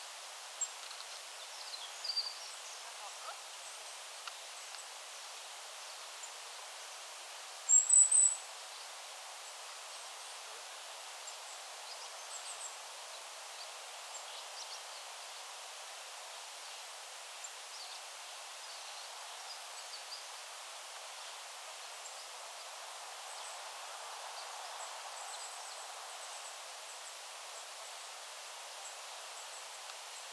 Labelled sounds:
Goldcrest (Regulus regulus)